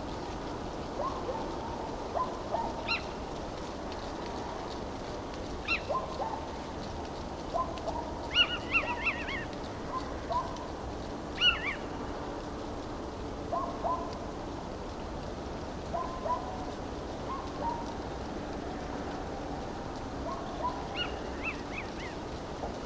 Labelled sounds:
Long-tailed Jaeger (Stercorarius longicaudus)
- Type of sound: nocturnal flight call